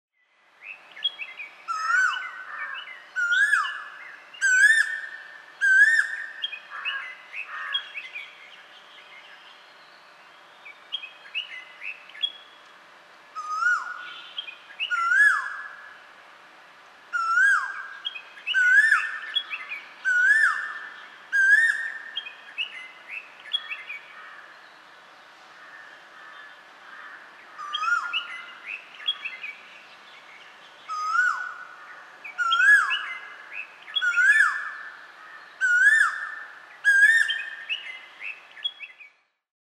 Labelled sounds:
Asian Koel (Eudynamys scolopaceus)
- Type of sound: call
- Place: Mysore, Mandya County, Karnataka, India
- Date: 2017-04-20 5:45